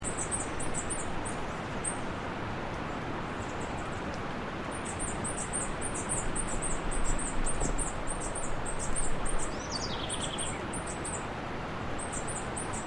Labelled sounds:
Violet-headed Hummingbird (Klais guimeti)
- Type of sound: call, song
- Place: Cabanas Copalinga, Zamora, Zamora-Chinchipe, Ecuador
- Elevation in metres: 1000
- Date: 2011-05-03 15:30
- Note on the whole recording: initially song, but transition to contact/interaction/foraging calls. unfiltered ambient river noise nearby